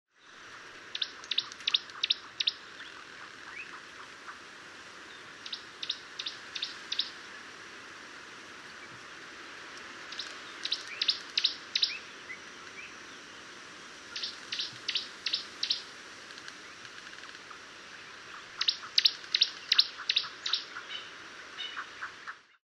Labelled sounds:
Green-backed Camaroptera (Camaroptera brachyura)
- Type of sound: song
- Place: Kurisa Moya, Tzaneen, Limpopo, South Africa
- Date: 2013-02-05 15:00